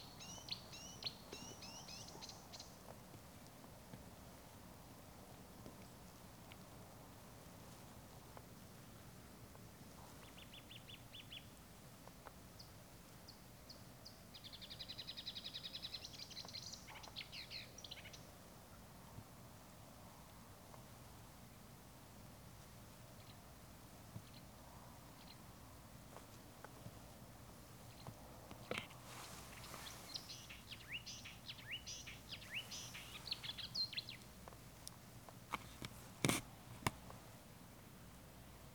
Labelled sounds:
Marsh Warbler (Acrocephalus palustris)
- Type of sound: song
- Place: Göstahult, Karlstad, Värmlands län, Sweden
- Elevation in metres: 70
- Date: 2021-05-31 00:30